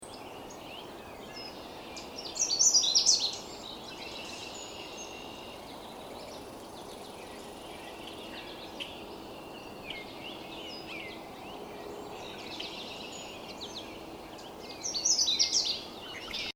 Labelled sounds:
Canada Warbler (Cardellina canadensis)
- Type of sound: song
- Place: Northborough, Worcester County, Massachusetts, United States
- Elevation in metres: 80
- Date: 2014-05-18 07:30
- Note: Canada Warbler singing from close range in edge of forest adjacent to sunlit plowed corn field. Recording unedited other than cropping